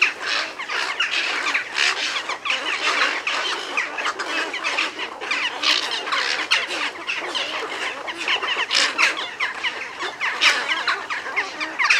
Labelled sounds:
Western Cattle Egret (Bubulcus ibis)